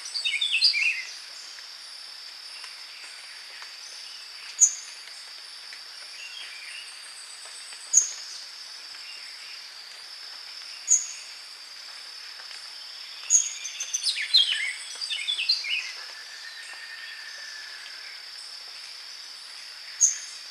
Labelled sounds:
Buff-throated Saltator (Saltator maximus)